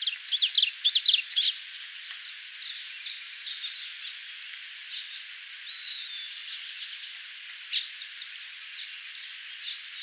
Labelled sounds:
Common Yellowthroat (Geothlypis trichas)
- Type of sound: song